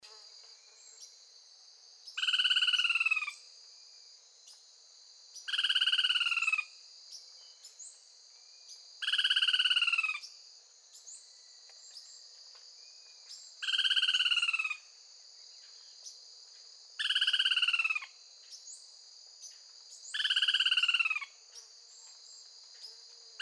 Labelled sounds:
Chestnut-crowned Foliage-gleaner (Automolus rufipileatus)
- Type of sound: call
- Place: French Guiana Saül - French Guiana, French Guiana
- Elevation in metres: 200
- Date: 2011-06-12 08:02